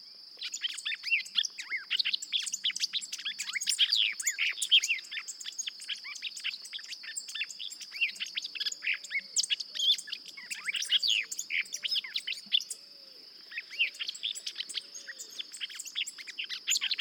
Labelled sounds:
Green-chinned Euphonia (Euphonia chalybea)
- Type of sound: song